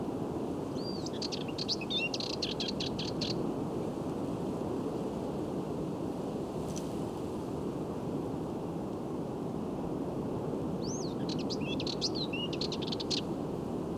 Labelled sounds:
Sardinian Warbler (Curruca melanocephala)
- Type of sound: song
- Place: Le Grau du Roi, France
- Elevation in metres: 0
- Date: 2018-03-31 07:00